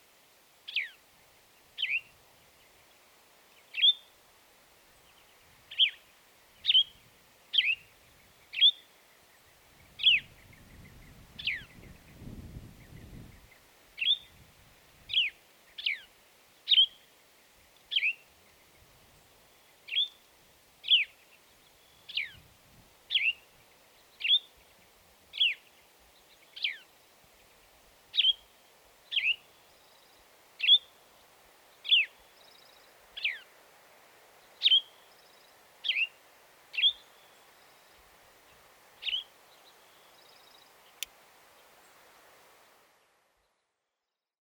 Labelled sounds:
Grey Vireo (Vireo vicinior)
- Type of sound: song